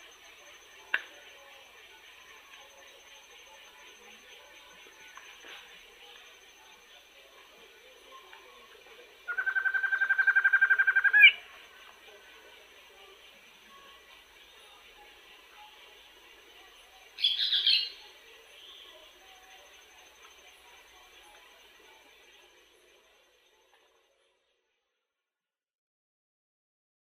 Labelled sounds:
Black-crowned Antshrike (Thamnophilus atrinucha)
- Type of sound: song